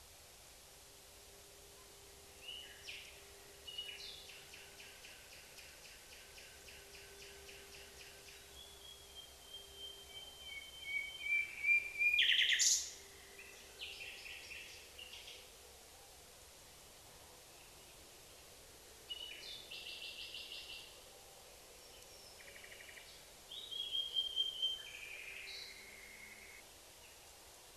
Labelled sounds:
Common Nightingale (Luscinia megarhynchos)
- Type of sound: song